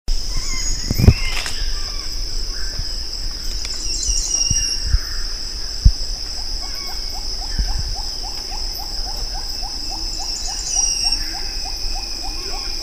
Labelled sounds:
Amboyna Cuckoo-Dove (Macropygia amboinensis)
- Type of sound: song
- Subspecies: amboinensis
- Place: Seram, Indonesia